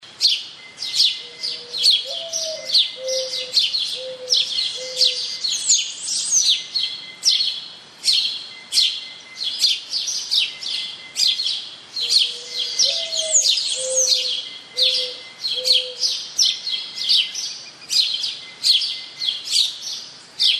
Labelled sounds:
Mourning Dove (Zenaida macroura)
- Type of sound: song
- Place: Playa Bávaro, Punta Cana, Dominican Republic
- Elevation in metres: 5
- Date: 2012-06-10 06:00